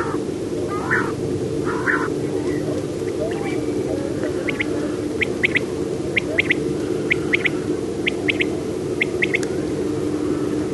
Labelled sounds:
Common Quail (Coturnix coturnix)